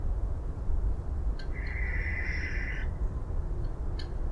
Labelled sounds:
Western Barn Owl (Tyto alba)
- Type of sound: call, flight call, nocturnal flight call
- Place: Moeskroen, Henegouwen, Waals Gewest, Belgium
- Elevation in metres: 30
- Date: 2021-02-22 04:58